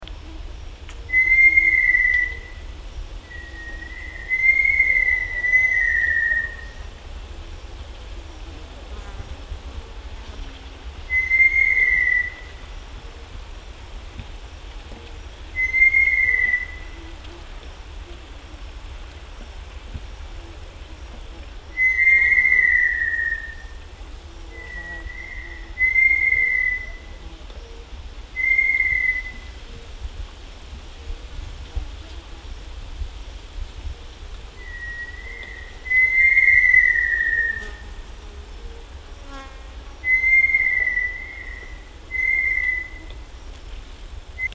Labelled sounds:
Little Tinamou (Crypturellus soui)
- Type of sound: song
- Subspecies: inconspicuus
- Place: Nuflo De Chavez, Departamento de Santa Cruz, Bolivia
- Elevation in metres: 460
- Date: 2015-03-23 06:30